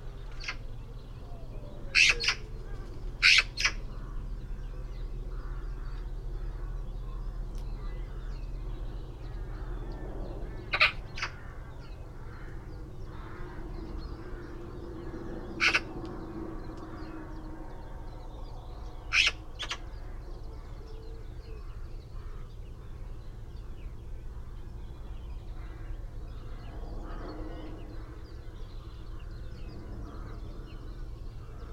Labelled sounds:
Eurasian Magpie (Pica pica)
- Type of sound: call